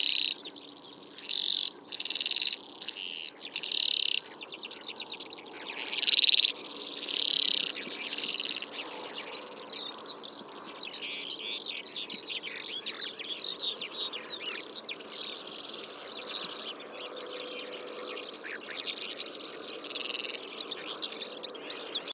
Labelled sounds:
Calandra Lark (Melanocorypha calandra)
- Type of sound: song